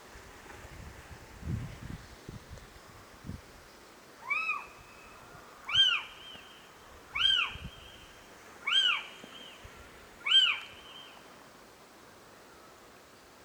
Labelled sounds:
Little Owl (Athene noctua)
- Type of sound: call
- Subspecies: noctua
- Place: Atouguia, Ourém Municipality, Santarém District, Portugal
- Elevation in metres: 175
- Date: 2014-10-17 07:25